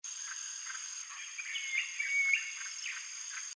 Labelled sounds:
Bocage's Bushshrike (Chlorophoneus bocagei)
- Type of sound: call
- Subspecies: jacksoni
- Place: Kakamega National Park, Kakamega, Kenya
- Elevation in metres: 1600
- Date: 2017-12-04 16:30